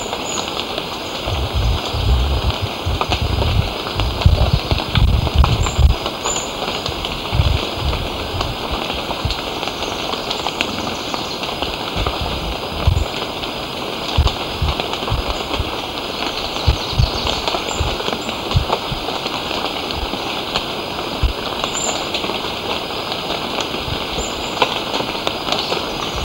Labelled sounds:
Scarlet-breasted Fruiteater (Pipreola frontalis)
- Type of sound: call